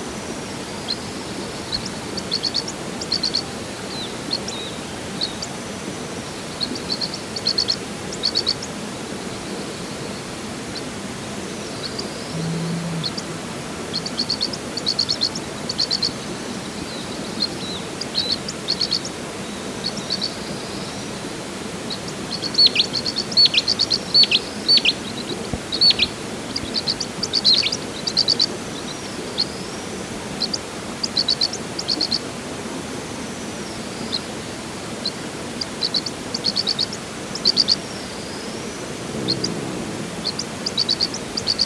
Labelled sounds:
Scale-throated Earthcreeper (Upucerthia dumetaria)
- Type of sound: dawnsong